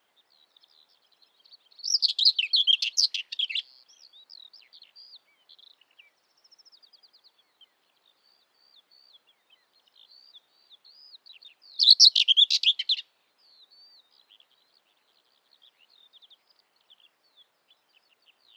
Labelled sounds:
Common Whitethroat (Curruca communis)